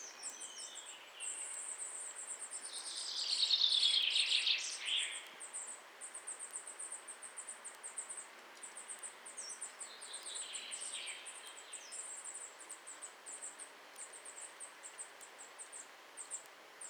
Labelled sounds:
Goldcrest (Regulus regulus)
- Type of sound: begging call
- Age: juvenile
- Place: Prémanon, Jura, Bourgogne Franche-Comté, France
- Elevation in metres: 1200
- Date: 2018-06-27 06:30